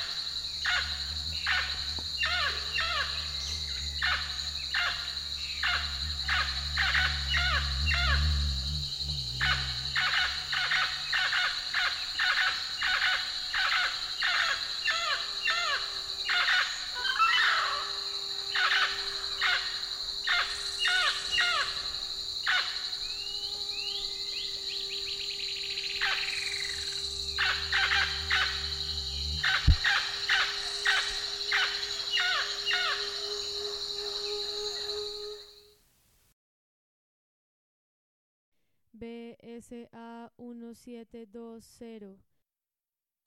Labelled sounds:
Southern Mealy Amazon (Amazona farinosa)